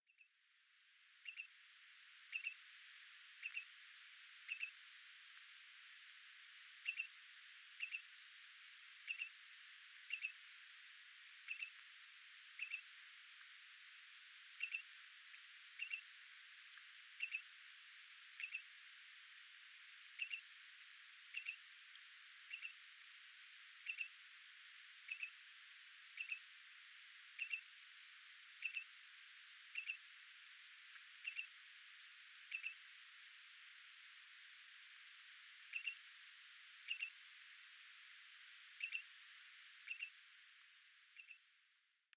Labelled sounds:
Great Grey Shrike (Lanius excubitor)
- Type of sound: song
- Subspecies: elegans
- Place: Har Hanegev Hadromi (near Neot Semadar), Be'er Sheva, South District, Israel
- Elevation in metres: 420
- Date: 2019-02-01 09:26